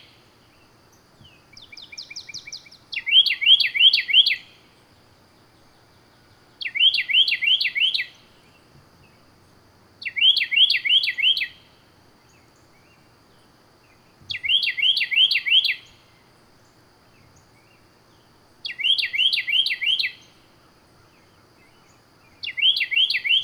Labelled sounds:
Carolina Wren (Thryothorus ludovicianus)